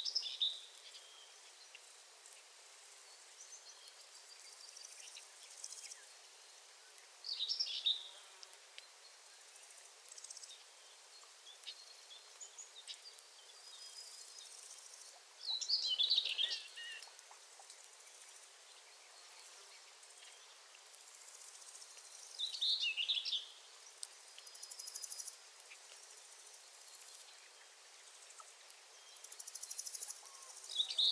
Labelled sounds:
Common Whitethroat (Curruca communis)
- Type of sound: song